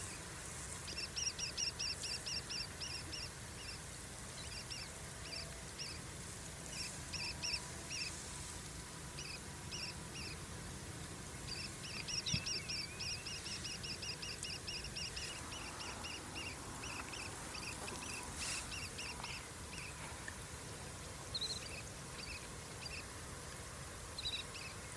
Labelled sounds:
Little Tern (Sternula albifrons)
- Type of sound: song
- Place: PN Ria Formosa--Quinta do Lago--Salinas, Portugal
- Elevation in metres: 0
- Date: 2022-08-26 08:18